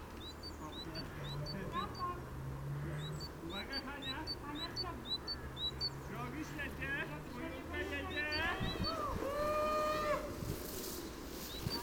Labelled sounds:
Great Tit (Parus major)
- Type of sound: song